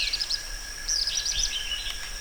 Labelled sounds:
Grey-rumped Swift (Chaetura cinereiventris)
- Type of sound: call
- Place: Wild Sumaco Lodge, Cantón Archidona, Napo, Ecuador
- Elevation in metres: 1500
- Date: 2024-03-07 17:20